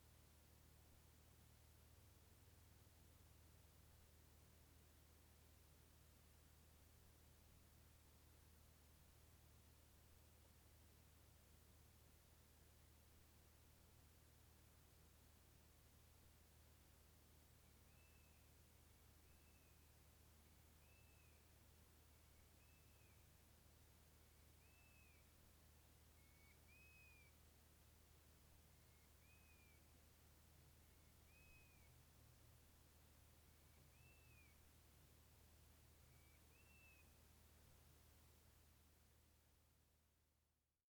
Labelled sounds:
European Golden Plover (Pluvialis apricaria)